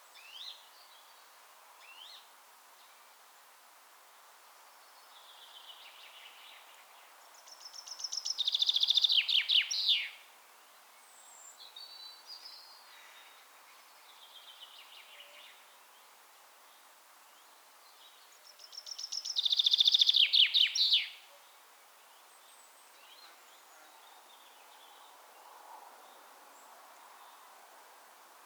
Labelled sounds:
Common Chaffinch (Fringilla coelebs)
- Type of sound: song